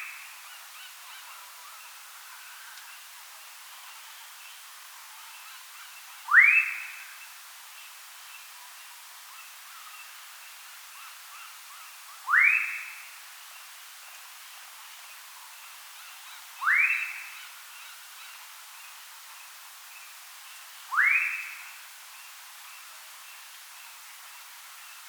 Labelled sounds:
Fülleborn's Boubou (Laniarius fuelleborni)
- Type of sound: call